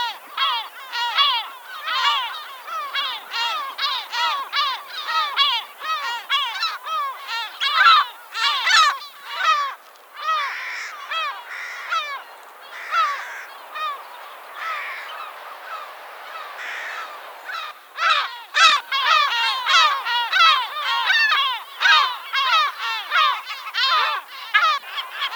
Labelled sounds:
Lesser Black-backed Gull (Larus fuscus)